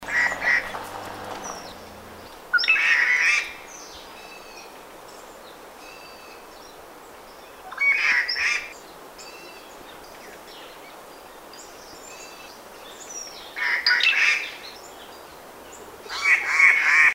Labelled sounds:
Grey Treepie (Dendrocitta formosae)
- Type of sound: call
- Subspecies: himalayana
- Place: Narphung, Trashigang, Bhutan
- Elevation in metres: 2100
- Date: 2012-11-21 08:00